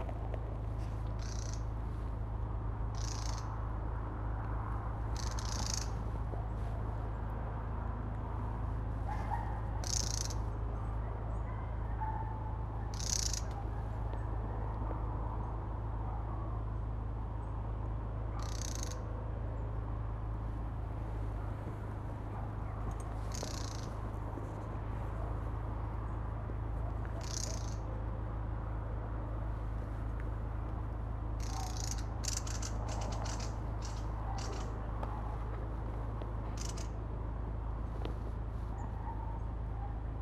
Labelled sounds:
Mistle Thrush (Turdus viscivorus)
- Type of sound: call
- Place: Mykolaiv, Mykolaivs'kyi district, L'vivs'ka oblast, Ukraine
- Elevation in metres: 280
- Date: 2023-01-10 14:00